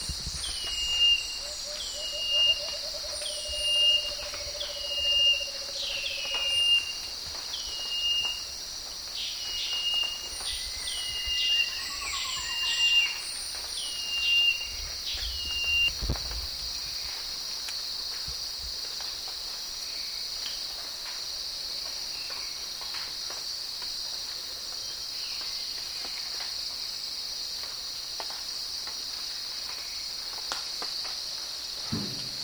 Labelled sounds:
Black-headed Tailorbird (Orthotomus nigriceps)
- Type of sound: song
- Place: PICOP, Bislig, Mindanao, Philippines
- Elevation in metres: 160
- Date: 2015-01-23 07:30